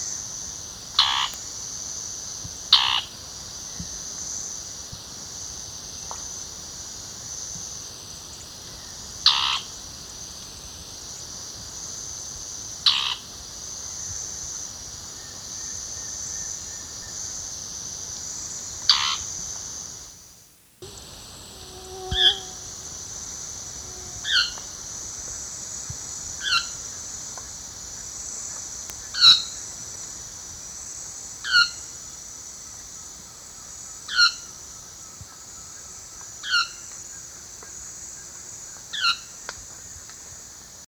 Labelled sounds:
Buff-throated Foliage-gleaner (Automolus ochrolaemus)
- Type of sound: call